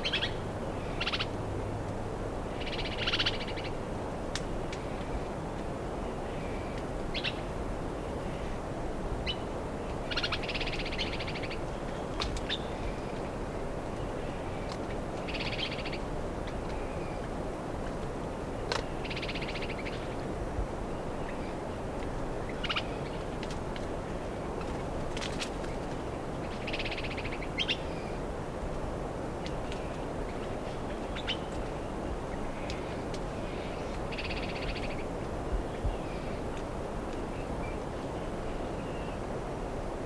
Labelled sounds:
Western Fire-eye (Pyriglena maura)